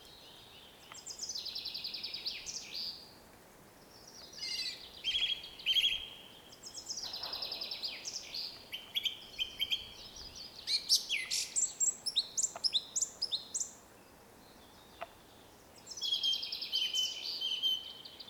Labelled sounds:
Song Thrush (Turdus philomelos)
- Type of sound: song